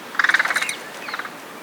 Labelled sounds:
Carrion Crow (Corvus corone)
- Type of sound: call, rattle call
- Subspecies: corone
- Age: juvenile
- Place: Jardin des Plantes (near Paris), Arrondissement de Paris, Île-de-France, France
- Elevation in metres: 30
- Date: 2020-01-08 17:00
- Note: Youngster (2cy) doing a rattle call ("Predator sound") at a foraging site. Distance: <5m Equipment: Tascam DR-100MkIII + Sennheiser ME66/K6 Edits: -6dB high-pass filter at 500Hz